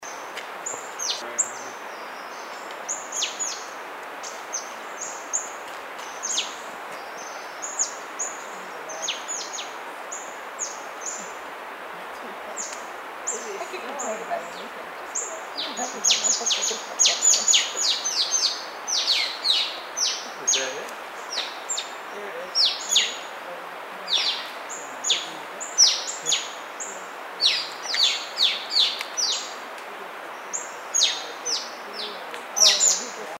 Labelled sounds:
Mountain Bulbul (Ixos mcclellandii)
- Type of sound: call
- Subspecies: mcclellandii
- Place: Jigme Dorji National Park, Tashitang, Bhutan
- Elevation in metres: 1700
- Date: 2012-11-05 09:30
- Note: Several birds moving through open canopy near the river. Some people talking too